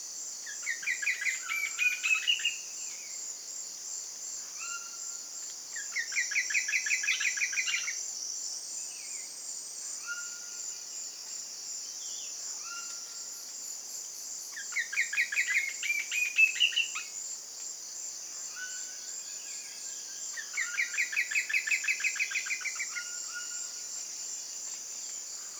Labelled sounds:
Dusky Antbird (Cercomacroides tyrannina)
- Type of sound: duet, song
- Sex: female, male
- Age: adult
- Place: Pueblo Nuevo, Mitú, Colombia
- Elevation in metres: 200
- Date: 2023-03-07 6:30